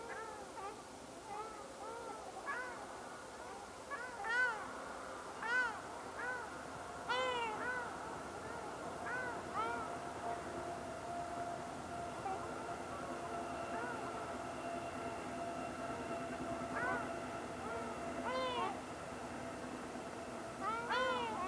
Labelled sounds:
Ruddy Shelduck (Tadorna ferruginea)
- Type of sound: call